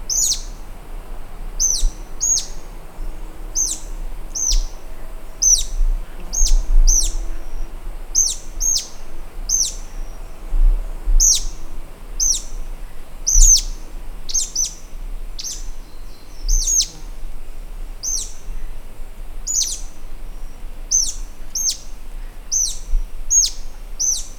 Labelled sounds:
Grey-bellied Spinetail (Synallaxis cinerascens)